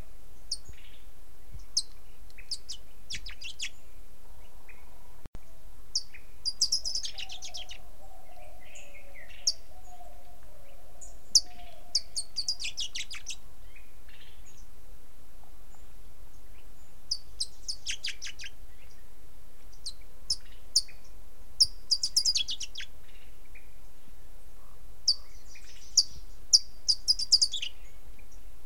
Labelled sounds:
California Towhee (Melozone crissalis)
- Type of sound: song